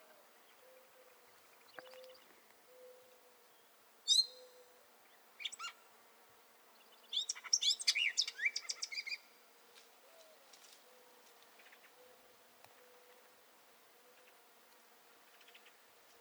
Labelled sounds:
Hooded Oriole (Icterus cucullatus)